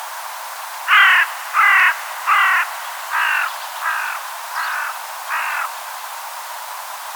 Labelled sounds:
Carrion Crow (Corvus corone)
- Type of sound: call
- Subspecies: orientalis
- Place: Baikal Ringing Station, Tankhoy, Irkutsk, Russian Federation
- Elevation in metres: 440
- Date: 2018-06-08 08:03